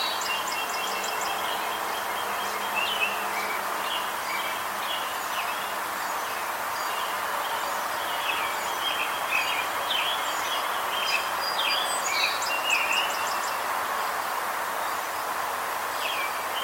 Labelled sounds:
Song Sparrow (Melospiza melodia)
- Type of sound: song